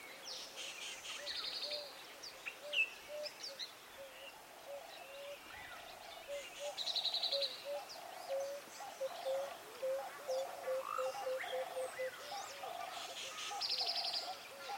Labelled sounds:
Emerald-spotted Wood Dove (Turtur chalcospilos)
- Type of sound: song
- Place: Ol Pajeta Conservancy, Laikipia, Kenya
- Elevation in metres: 1800
- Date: 2015-05-03 07:00